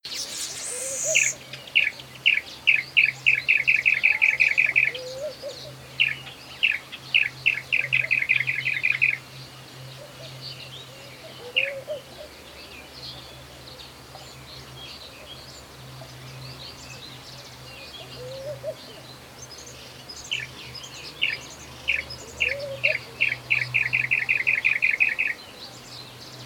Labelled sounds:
Little Rush Warbler (Bradypterus baboecala)
- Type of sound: call
- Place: City of Johannesburg Metropolitan Municipality (near Roodepoort), City of Johannesburg Metropolitan Municipality, Gauteng, South Africa
- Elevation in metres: 1500
- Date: 2015-12-01 16:30
- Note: Calls given in response to playback from dense reedbeds. The bird was briefly glimpsed